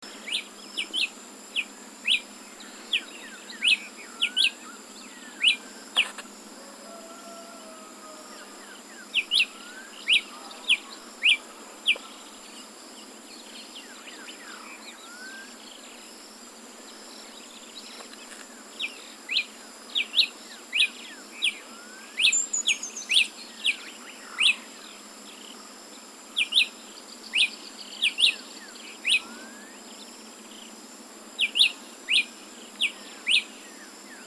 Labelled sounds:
Masked Crimson Tanager (Ramphocelus nigrogularis)
- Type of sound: song
- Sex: male
- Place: Purus River, Boca do Acre, State of Amazonas, Brazil
- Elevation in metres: 150
- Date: 2016-05-18 06:30
- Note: FCF01748 - Fonoteca Casa da Floresta